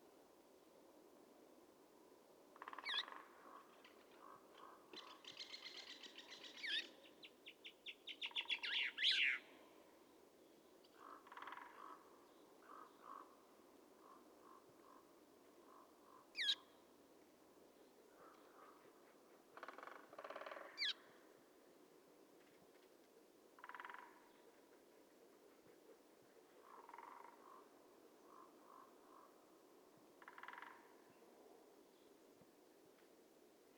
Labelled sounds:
Great Spotted Woodpecker (Dendrocopos major)